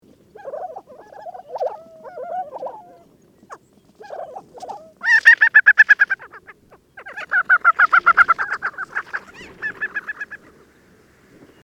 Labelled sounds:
Lesser Prairie Chicken (Tympanuchus pallidicinctus)
- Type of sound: lekking
- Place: Prowers County, Colorado, United States
- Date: 2009-05-07 05:30
- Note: booming calls from pair followed by agressive cackling calls during which one bird, then the other, would jump about two feet into the air